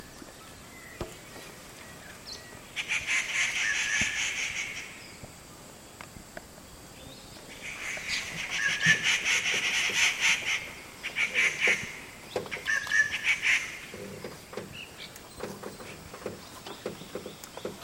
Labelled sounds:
Rufous Treepie (Dendrocitta vagabunda)
- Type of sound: call
- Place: Pench NP, Madhya Pradesh, India
- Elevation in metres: 460
- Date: 2011-05-26 17:55